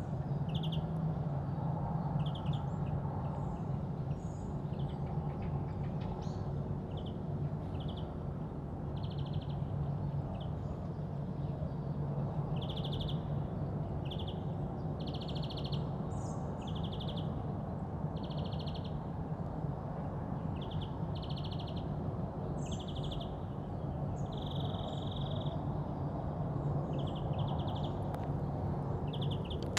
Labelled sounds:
European Greenfinch (Chloris chloris)
- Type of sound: song